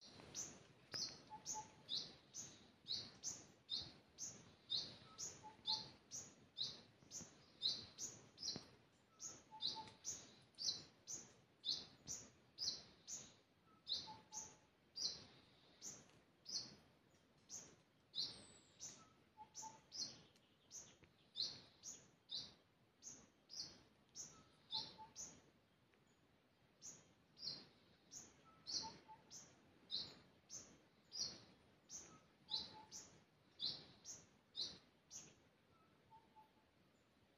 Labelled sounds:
White-tailed Crested Flycatcher (Elminia albonotata)
- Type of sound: song
- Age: adult
- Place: Ukaguru Mts, North mamiwa forest, Tanzania
- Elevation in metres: 1000
- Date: 2023-04-12 15:39